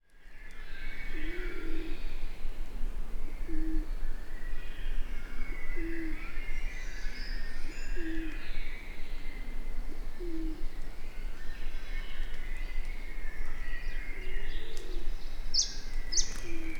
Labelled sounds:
Laurel Pigeon (Columba junoniae)
- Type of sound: song
- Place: Cubo la Galga B (near Llano Molino), Santa Cruz de Tenerife, Canarias, Spain
- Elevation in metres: 340
- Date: 2022-04-20 15:00